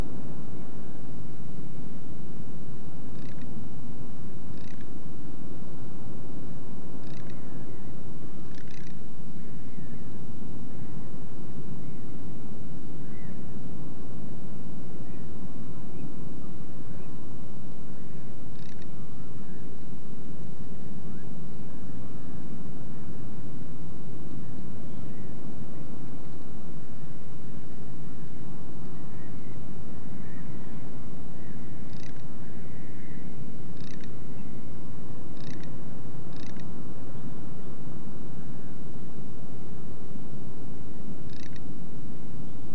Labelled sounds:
Garganey (Spatula querquedula)
- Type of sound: nocturnal flight call
- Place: Tacumshane, Wexford, County Wexford, Ireland
- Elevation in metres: 0
- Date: 2022-03-24 4:45